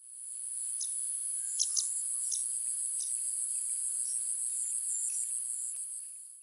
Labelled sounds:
Paddyfield Pipit (Anthus rufulus)
- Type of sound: call
- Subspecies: rufulus
- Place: Nong Pen, Vientiane Prefecture, Laos
- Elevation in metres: 170
- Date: 2021-10-27 07:30